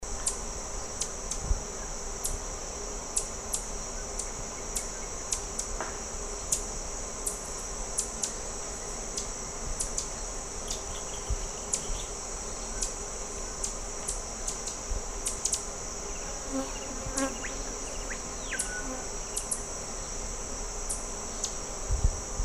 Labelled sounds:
Spotted Tanager (Ixothraupis punctata)
- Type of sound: flight call
- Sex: female, male
- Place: ZF2 km 34, 80km north of Manaus, Brazil
- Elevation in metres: 110
- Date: 2011-05-02 05:00